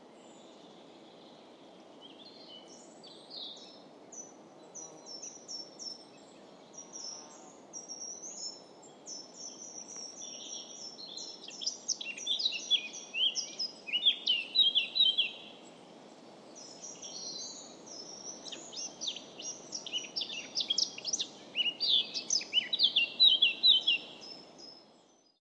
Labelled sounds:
Eurasian Blackcap (Sylvia atricapilla)
- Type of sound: song